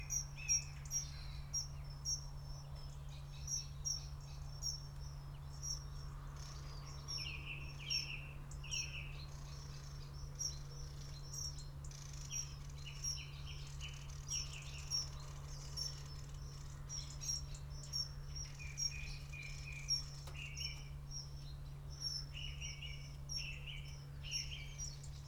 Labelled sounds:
Dunnock (Prunella modularis)
- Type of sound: call, song
- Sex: male
- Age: adult
- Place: Ryedale District (near Helperthorpe), North Yorkshire, England, United Kingdom
- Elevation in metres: 80
- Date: 2023-02-07 07:11
- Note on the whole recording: Dunnock song ... call ... time edited unattended extended recording ... background noise